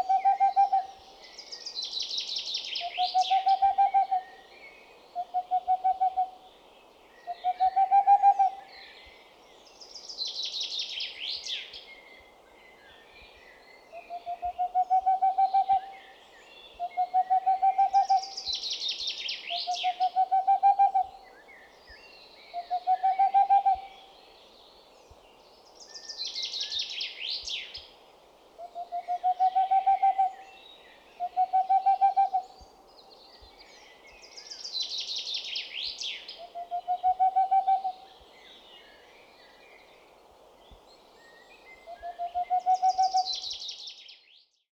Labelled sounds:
Boreal Owl (Aegolius funereus)
- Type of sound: song